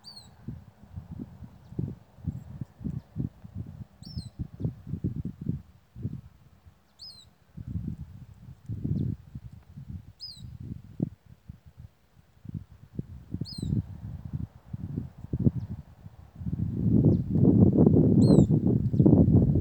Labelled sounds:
Black-throated Thistletail (Asthenes harterti)
- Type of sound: song